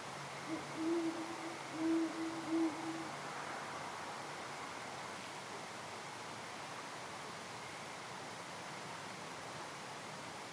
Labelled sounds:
Great Horned Owl (Bubo virginianus)
- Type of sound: call